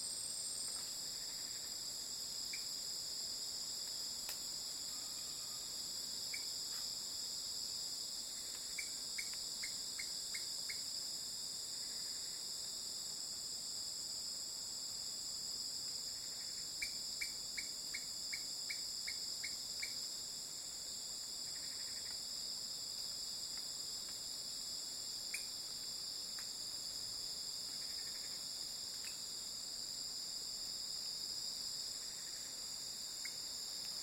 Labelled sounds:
Helmeted Pygmy Tyrant (Lophotriccus galeatus)
- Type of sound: song